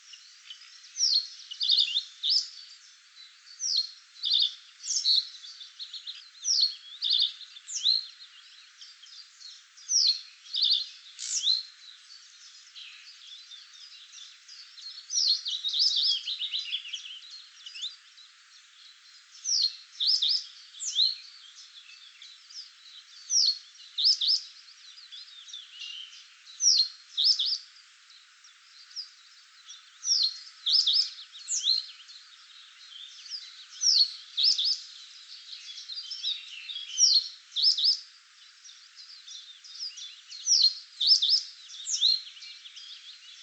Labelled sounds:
Common Reed Bunting (Emberiza schoeniclus)
- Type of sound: song
- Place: Westbroek, De Bilt, Utrecht, Netherlands
- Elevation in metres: 0
- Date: 2015-04-23 14:08